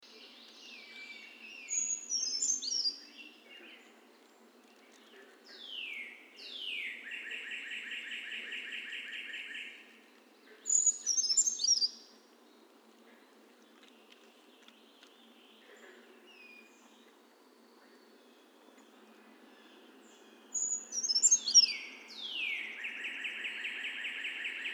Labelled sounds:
Brown Creeper (Certhia americana)
- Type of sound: song
- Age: adult
- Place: Beaver Brook Great Meadow, Hollis, Hillsborough County, New Hampshire, United States
- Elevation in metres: 60
- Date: 2019-06-16 07:30